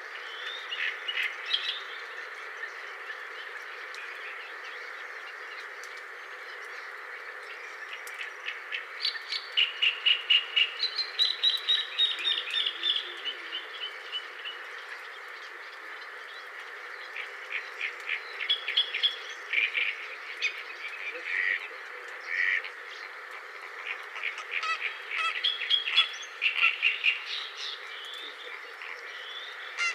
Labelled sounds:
Great Reed Warbler (Acrocephalus arundinaceus)
- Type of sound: song